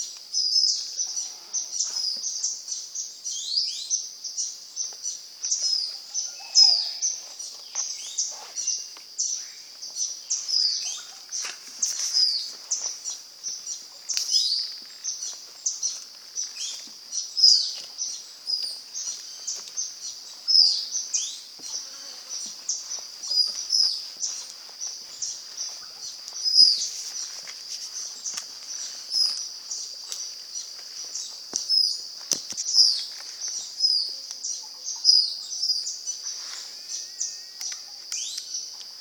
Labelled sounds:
Crimson-collared Tanager (Ramphocelus sanguinolentus)
- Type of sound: call